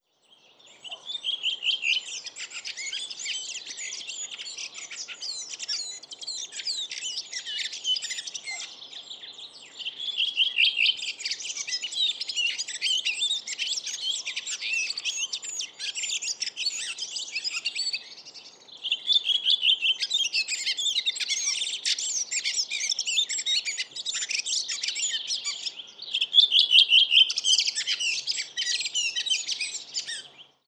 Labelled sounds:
Redwing (Turdus iliacus)
- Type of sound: song
- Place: Umeå stad, Västerbottens län, Sweden
- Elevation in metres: 10
- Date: 2021-04-18 08:00